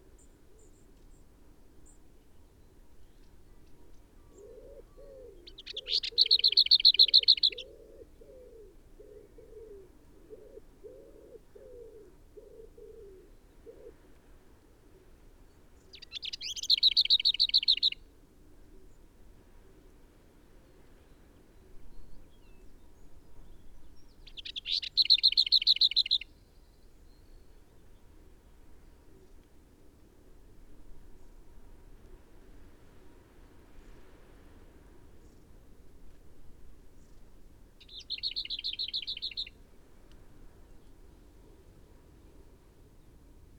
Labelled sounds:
Lesser Whitethroat (Curruca curruca)
- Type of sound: song